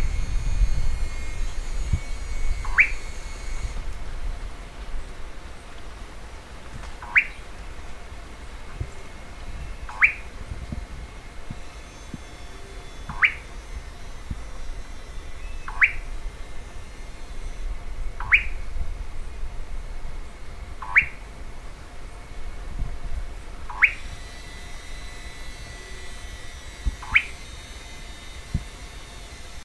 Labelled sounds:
Whiskered Wren (Pheugopedius mystacalis)
- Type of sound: call